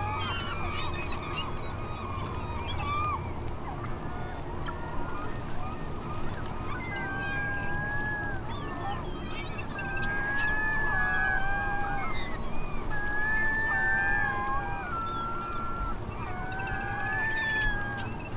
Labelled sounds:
Glaucous-winged Gull (Larus glaucescens)
- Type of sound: call